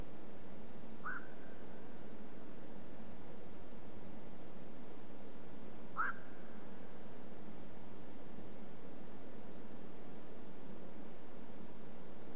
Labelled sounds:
Black-crowned Night Heron (Nycticorax nycticorax)
- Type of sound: nocturnal flight call
- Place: Beaumont-lès-Valence, Drôme, Auvergne-Rhône-Alpes, France
- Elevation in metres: 150
- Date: 2020-03-18 00:08